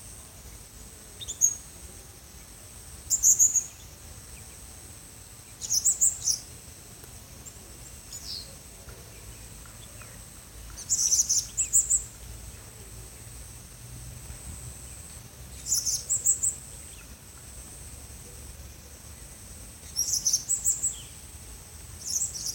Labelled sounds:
Vernal Hanging Parrot (Loriculus vernalis)